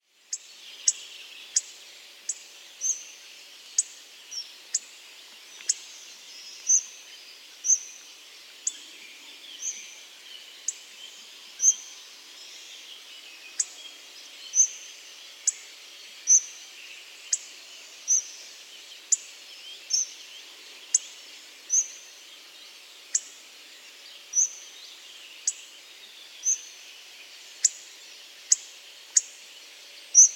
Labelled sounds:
Hawfinch (Coccothraustes coccothraustes)
- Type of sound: call
- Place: Horsterwold, Zeewolde, Netherlands
- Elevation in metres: -5
- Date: 2009-02-28 10:00